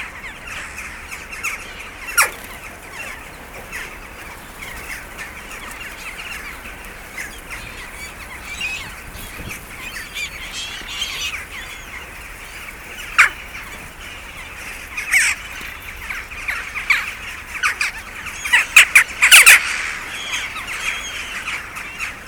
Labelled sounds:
Western Jackdaw (Coloeus monedula)
- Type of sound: call